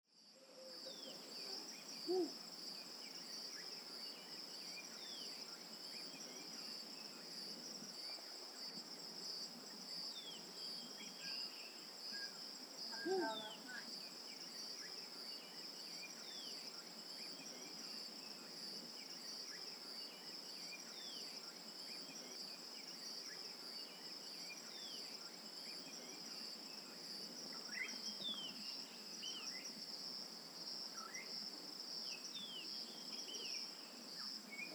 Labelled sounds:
Greyish Eagle-Owl (Bubo cinerascens)
- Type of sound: call
- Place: Paraa, Murchinson Falls National Park, NW Uganda, Uganda
- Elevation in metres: 650
- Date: 2015-03-12 06:14